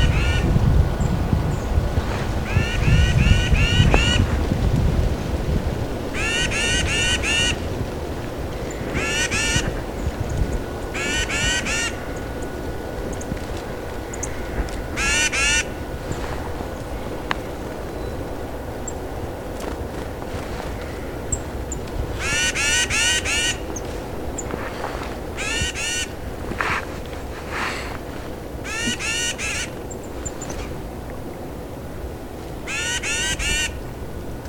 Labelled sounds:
Tufted Titmouse (Baeolophus bicolor)
- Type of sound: call